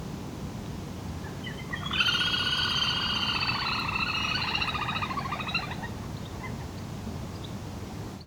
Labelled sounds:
Little Grebe (Tachybaptus ruficollis)
- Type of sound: song
- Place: Gießen (near Hungen), Gießen, Hessen, Germany
- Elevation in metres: 140
- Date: 2019-11-30 11:00